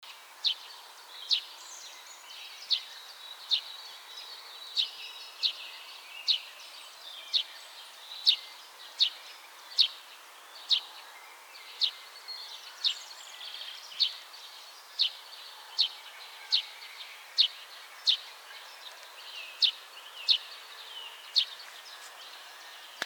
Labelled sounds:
Eurasian Tree Sparrow (Passer montanus)
- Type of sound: song
- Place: Dwingelderveld, Drenthe, Netherlands
- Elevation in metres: 5
- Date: 2009-04-14